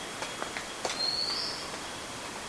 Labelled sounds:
Spot-throat (Modulatrix stictigula)
- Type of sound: call
- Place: Dibililo camp, Mafwemiro forest, Mpwapwa, Dodoma Region, Tanzania
- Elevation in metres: 1972
- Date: 2019-06-23 07:01